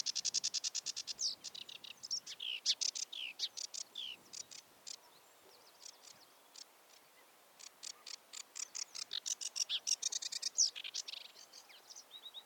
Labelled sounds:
Sedge Warbler (Acrocephalus schoenobaenus)
- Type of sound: song
- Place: Arrondissement de Cherbourg (near Vicq-sur-Mer), Manche, Normandy, France
- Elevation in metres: 0
- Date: 2022-05-22 09:00